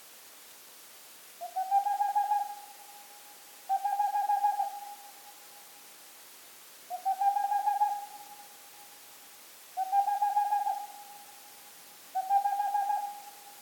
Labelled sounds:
Boreal Owl (Aegolius funereus)
- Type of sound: song